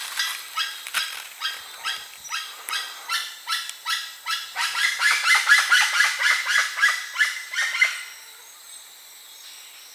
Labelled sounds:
Rufous-headed Chachalaca (Ortalis erythroptera)
- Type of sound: alarm call, call
- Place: Tundaloma Lodge, Esmeraldas, Ecuador
- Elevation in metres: 30
- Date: 2012-03-26 17:30
- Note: large bird heard calling then flushed from the ground in the forest, when alarm calling. There are many Rufous-headed Chachalacas in this forest, so maybe the call is from that species?